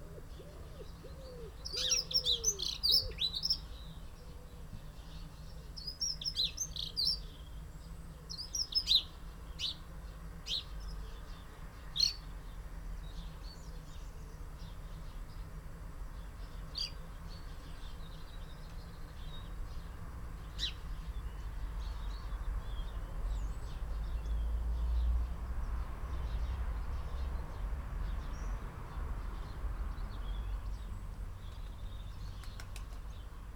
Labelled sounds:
Dunnock (Prunella modularis)
- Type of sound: song